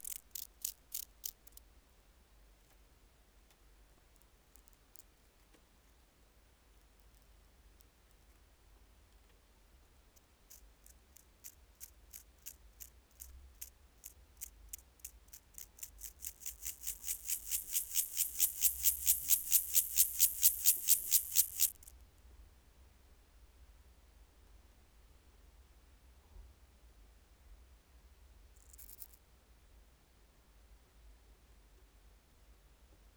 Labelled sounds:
Gomphocerus sibiricus